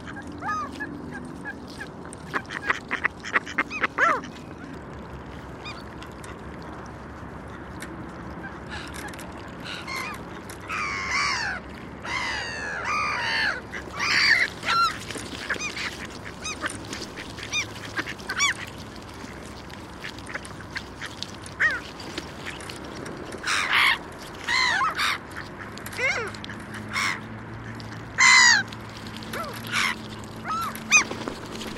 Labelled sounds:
Mediterranean Gull (Ichthyaetus melanocephalus)
- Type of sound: call